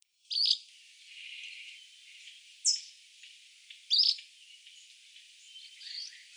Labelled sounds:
Tufted Tit-Tyrant (Anairetes parulus)
- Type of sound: song
- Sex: male
- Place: Isla Negra, San Antonio, Región de Valparaíso, Chile
- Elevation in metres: 60
- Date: 2016-01-29 18:50